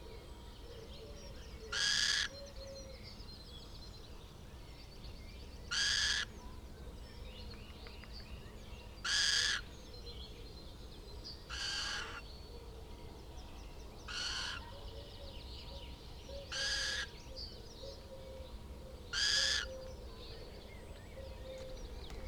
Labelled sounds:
Little Owl (Athene noctua)
- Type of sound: call